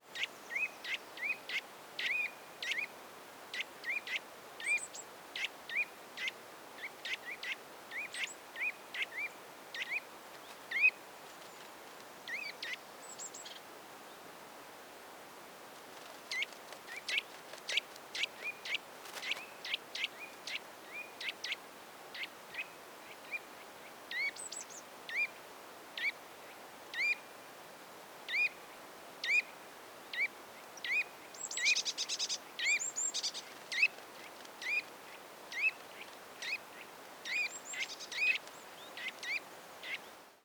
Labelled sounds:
Eurasian Nuthatch (Sitta europaea)
- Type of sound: call
- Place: Aiaste, Kanepi Parish, Põlva maakond, Estonia
- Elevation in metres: 180
- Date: 2024-02-26 10:00